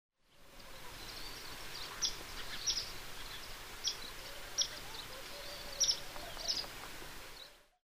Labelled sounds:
African Silverbill (Euodice cantans)
- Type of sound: song
- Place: Oman, Mudayy
- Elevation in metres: 550
- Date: 2023-01-24 09:30